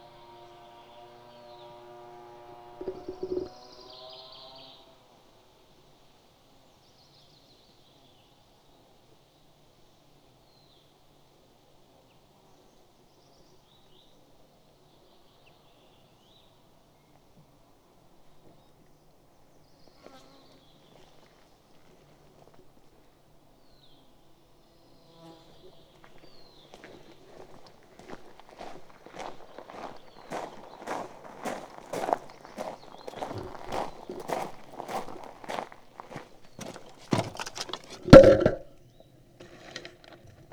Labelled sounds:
Western Bonelli's Warbler (Phylloscopus bonelli)